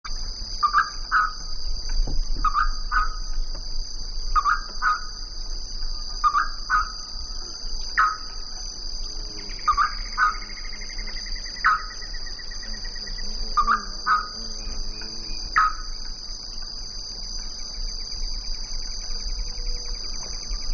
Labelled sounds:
Band-tailed Nighthawk (Nyctiprogne leucopyga)
- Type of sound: song
- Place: Parque Estadual do Cantão, Caseara, Tocantins, Brazil
- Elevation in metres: 170
- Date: 2006-05-20 18:00